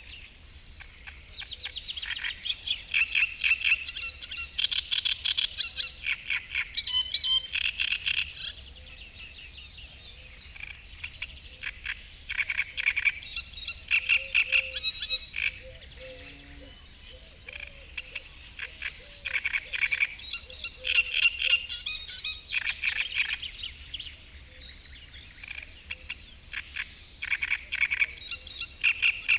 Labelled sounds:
Marsh Frog (Pelophylax ridibundus)
- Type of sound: advertisement call